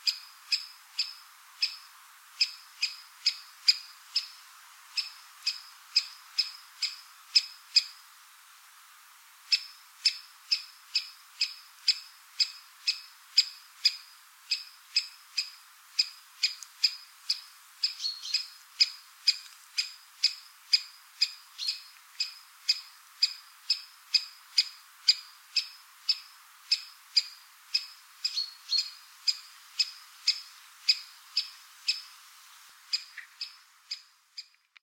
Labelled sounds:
Great Spotted Woodpecker (Dendrocopos major)
- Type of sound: call